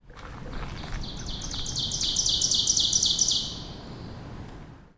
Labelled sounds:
Ovenbird (Seiurus aurocapilla)
- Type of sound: song
- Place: Ross Rd (near Orchard Beach), York County, Maine, United States
- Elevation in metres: 10
- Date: 2017-06-07 13:42
- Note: Natural vocalization with lots of car traffic in a deciduous wood lot